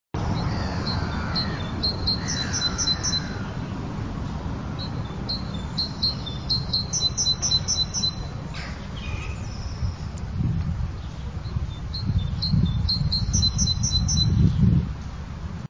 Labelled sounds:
Great Tit (Parus major)
- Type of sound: song
- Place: Veliky Novgorod, Gorod Veliky Novgorod, Novgorodskaya oblast', Russian Federation
- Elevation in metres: 30
- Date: 2022-05-07 10:26